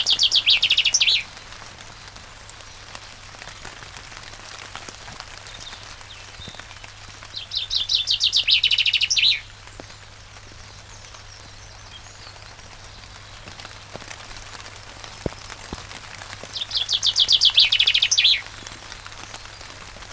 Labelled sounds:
Common Chaffinch (Fringilla coelebs)